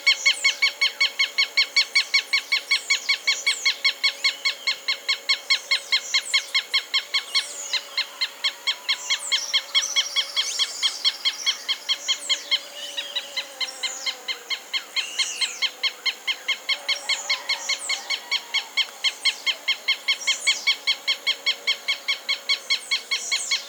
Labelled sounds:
Southern Lapwing (Vanellus chilensis)
- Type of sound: call
- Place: Mana Dulce, Cundinamarca, Colombia
- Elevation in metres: 380
- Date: 2020-06-22 07:30